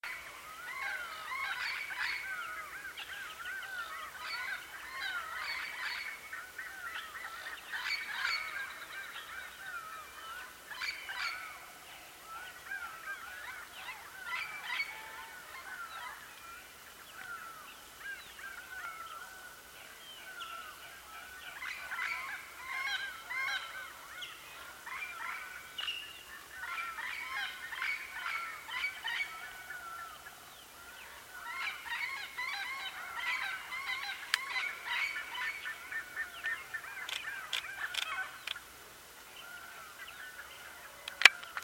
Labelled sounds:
Laughing Falcon (Herpetotheres cachinnans)
- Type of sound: song
- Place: Santo Antônio do Leverger, Mato Grosso, Brazil
- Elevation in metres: 150
- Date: 2012-07-19 06:30